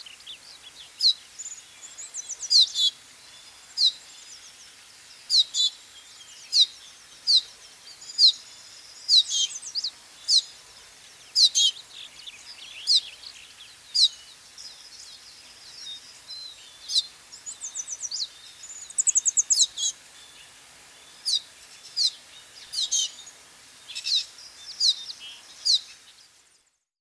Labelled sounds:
Lesser Goldfinch (Spinus psaltria)